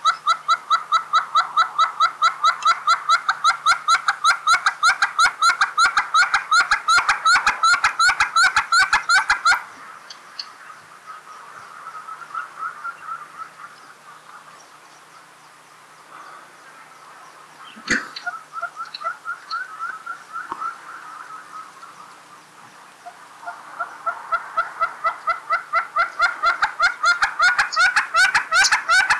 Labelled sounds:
Western Red-billed Hornbill (Tockus kempi)
- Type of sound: song